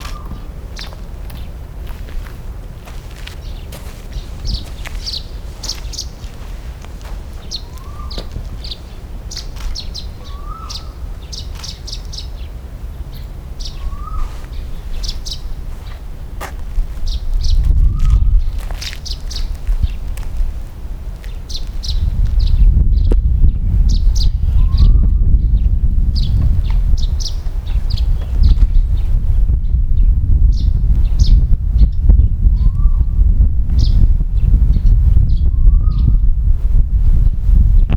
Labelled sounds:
Asian Koel (Eudynamys scolopaceus)
- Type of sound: song
- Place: Dongyin Tourists Center [Taiwan Tourist Shuttle], Taiwan
- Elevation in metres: 20
- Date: 2024-04-21 08:30